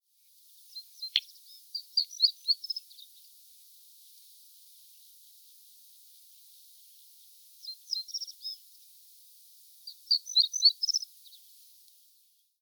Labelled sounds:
Common Reed Bunting (Emberiza schoeniclus)
- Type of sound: song
- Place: Schalkwijk, Houten, Utrecht, Netherlands
- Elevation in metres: 0
- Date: 2019-02-26 09:45
- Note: Audio: Olympus LS-12 Edit: Audacity: High-Pass Filter; Noise Reduction